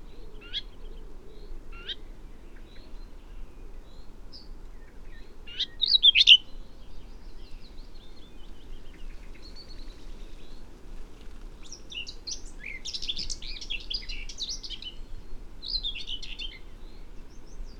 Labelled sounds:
Common Whitethroat (Curruca communis)